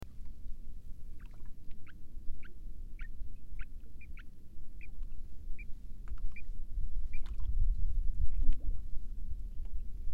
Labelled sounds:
Junin Grebe (Podiceps taczanowskii)
- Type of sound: call
- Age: adult
- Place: Junin Lake, Junín, Peru
- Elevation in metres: 4100
- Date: 2019-06-21 09:54